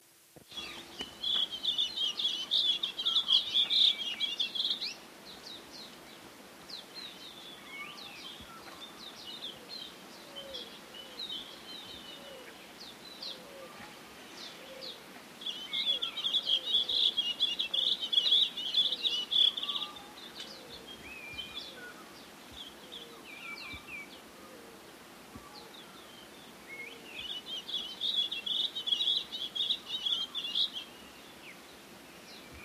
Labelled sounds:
Timor Blue Flycatcher (Cyornis hyacinthinus)
- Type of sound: song
- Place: Daurendale, Roti island, Nusa Tenggara, Indonesia
- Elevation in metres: 50
- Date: 2004-12-19 09:00
- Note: ?race; presumably an endemic race